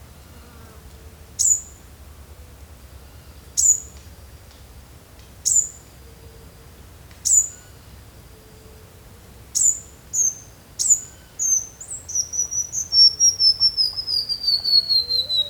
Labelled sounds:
White-rimmed Warbler (Myiothlypis leucoblephara)
- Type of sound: call, song
- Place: Campo Mourão, Parana, Brazil
- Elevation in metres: 650
- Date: 2014-07-19 17:30